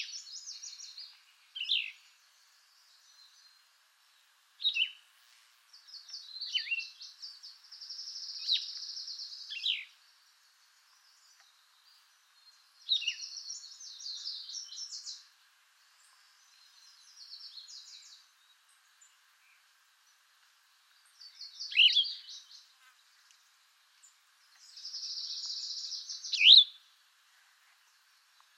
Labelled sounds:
Plumbeous Vireo (Vireo plumbeus)
- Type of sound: song